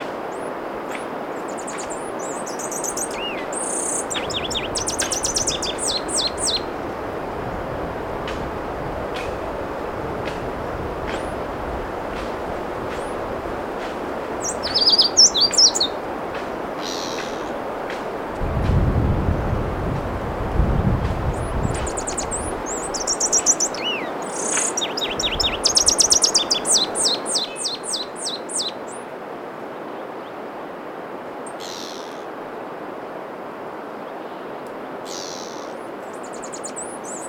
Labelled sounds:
Tricolored Brushfinch (Atlapetes tricolor)
- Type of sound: song
- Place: Huicungo, Mariscal Cáceres Province, San Martin, Peru
- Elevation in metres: 1900
- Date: 2022-07-04 16:30